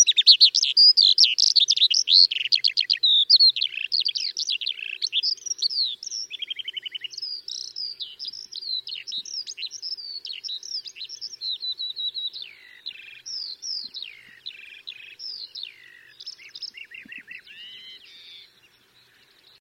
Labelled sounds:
Eurasian Skylark (Alauda arvensis)